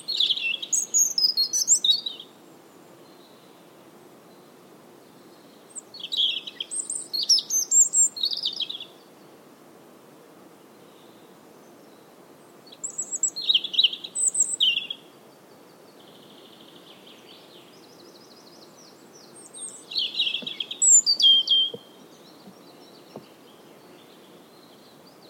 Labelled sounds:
European Robin (Erithacus rubecula)
- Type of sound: song